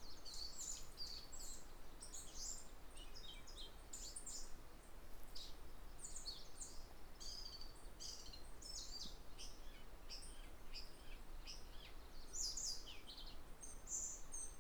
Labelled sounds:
Asian Brown Flycatcher (Muscicapa dauurica)
- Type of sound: song